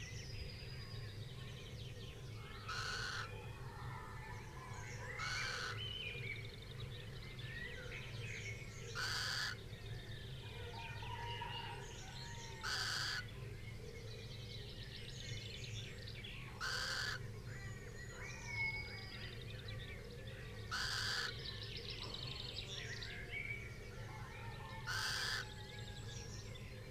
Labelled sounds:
Little Owl (Athene noctua)
- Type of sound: call